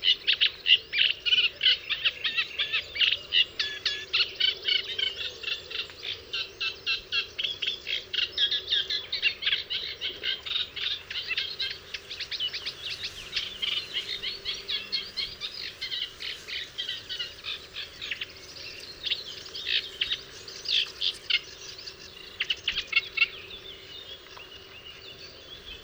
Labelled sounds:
Eurasian Reed Warbler (Acrocephalus scirpaceus)
- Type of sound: song